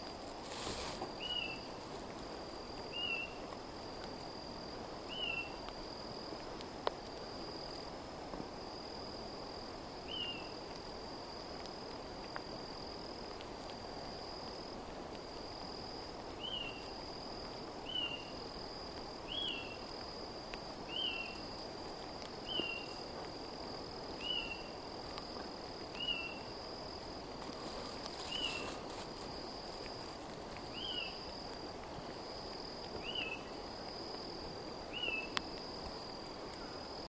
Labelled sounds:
Painted Tiger Parrot (Psittacella picta)
- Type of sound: call